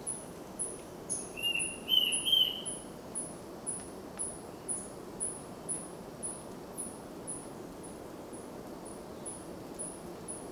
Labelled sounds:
Cundinamarca Antpitta (Grallaria kaestneri)
- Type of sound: song